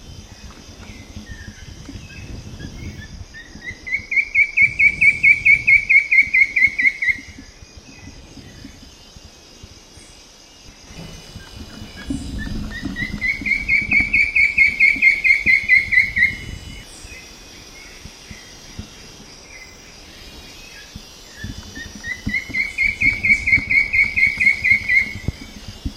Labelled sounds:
Cocoa Woodcreeper (Xiphorhynchus susurrans)
- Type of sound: call